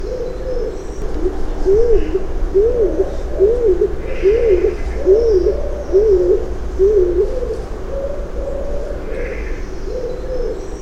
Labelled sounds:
Stock Dove (Columba oenas)
- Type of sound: song
- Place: Ireland (near Mallow), Cork, County Cork, Ireland
- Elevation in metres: 60
- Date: 2021-07-18 13:00